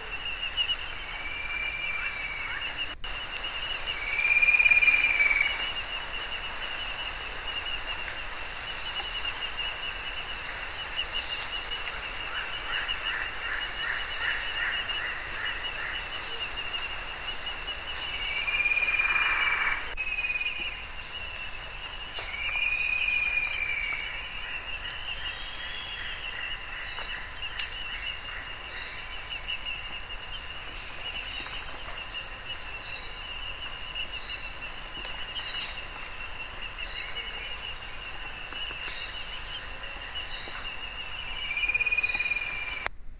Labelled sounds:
Sucre Antpitta (Grallaricula cumanensis)
- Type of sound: song